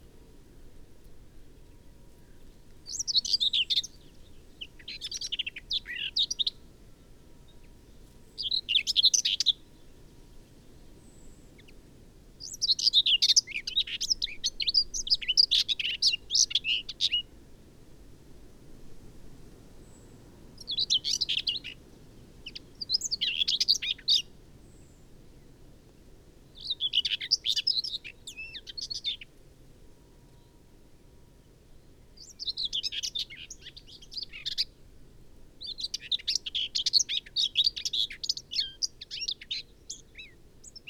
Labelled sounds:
Common Whitethroat (Curruca communis)
- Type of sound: song
- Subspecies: communis
- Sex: male
- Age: adult
- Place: Ryedale District, (near Helperthorpe), North Yorkshire, England, United Kingdom
- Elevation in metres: 90
- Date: 2019-06-30 07:21